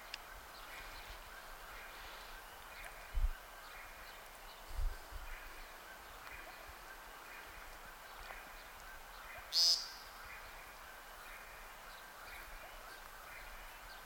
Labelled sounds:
American Woodcock (Scolopax minor)